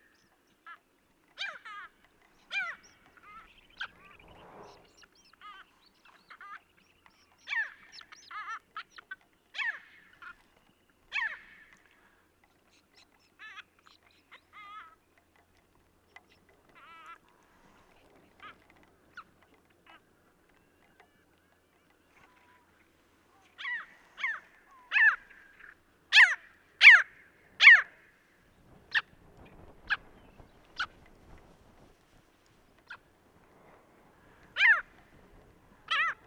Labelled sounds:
Parasitic Jaeger (Stercorarius parasiticus)
- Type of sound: call